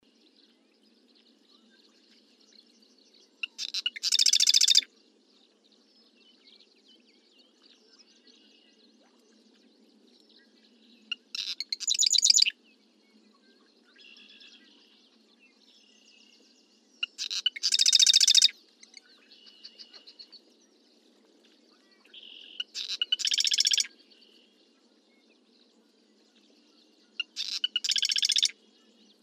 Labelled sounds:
Marsh Wren (Cistothorus palustris)
- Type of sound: song
- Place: Ohio, Ottawa NWR, United States
- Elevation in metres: 170
- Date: 2014-05-12 10:00
- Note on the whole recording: Equipment used: Amplified Wildtronics Parabolic Microphone, Tascam DR-05 recorder. Bird in Cattail Reeds in a marsh, 40 feet away. Only editing was a 200Hz low cut filter